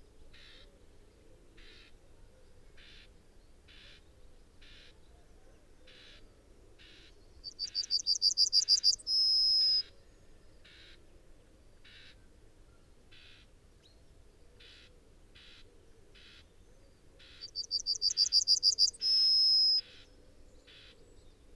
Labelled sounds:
Yellowhammer (Emberiza citrinella)
- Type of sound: song